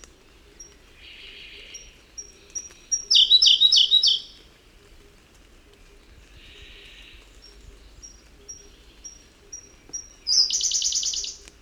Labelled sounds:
Siberian Blue Robin (Larvivora cyane)
- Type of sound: song